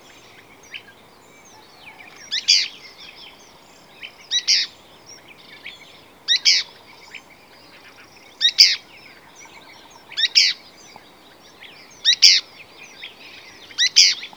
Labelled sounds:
Pale-breasted Spinetail (Synallaxis albescens)